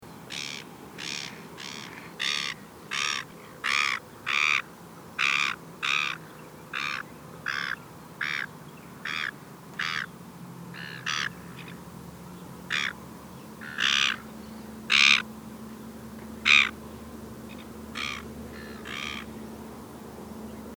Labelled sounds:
Silver Gull (Chroicocephalus novaehollandiae)
- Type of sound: flight call
- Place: Miandetta, Devonport City Council, Tasmania, Australia
- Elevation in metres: 0
- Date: 2019-08-14 9:00